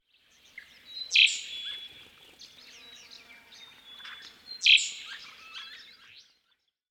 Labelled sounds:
Rufous Songlark (Cincloramphus mathewsi)
- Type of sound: call
- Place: Irymple, New South Wales, Australia
- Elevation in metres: 190
- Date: 2013-10-10 09:30